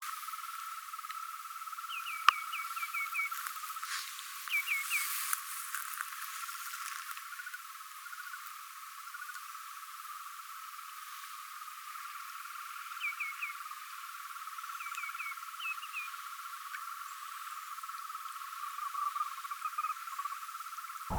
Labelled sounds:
Common Greenshank (Tringa nebularia)
- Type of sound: flight call
- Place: Kazaly District, Kyzylorda Province, Kazakhstan
- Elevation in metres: 90
- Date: 2014-04-29 18:30